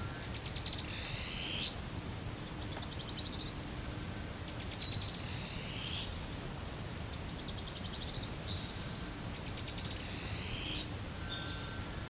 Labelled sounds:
Roraiman Warbler (Myiothlypis roraimae)
- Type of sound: song